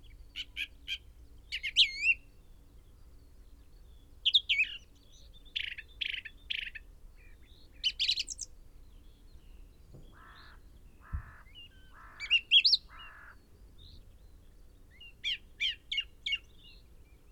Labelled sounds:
Song Thrush (Turdus philomelos)
- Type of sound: song